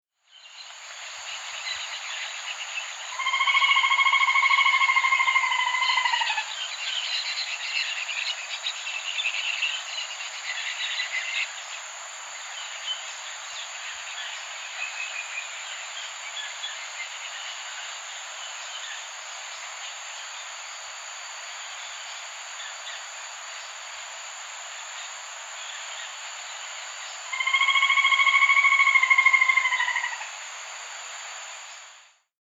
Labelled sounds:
Black-banded Crake (Laterallus fasciatus)
- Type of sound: song
- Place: Padre Island near Cumaceba lodge, Loreto, Peru
- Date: 2010-07-29 8:30